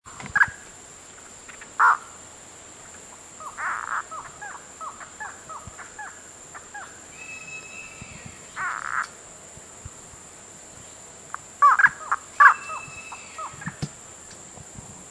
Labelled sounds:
Manu Antbird (Cercomacra manu)
- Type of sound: call, song
- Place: Serra dos Carajás, PA, Brazil
- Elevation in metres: 100
- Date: 2008-08-06 15:00
- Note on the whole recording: after playback. Bamboo patch